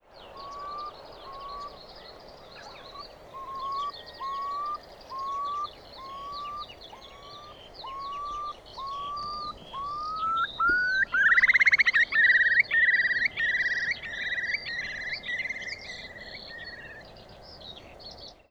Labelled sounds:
Eurasian Curlew (Numenius arquata)
- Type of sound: call, song
- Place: Djäkneböle, Umeå, Västerbottens län, Sweden
- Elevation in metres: 40
- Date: 2019-04-21 07:30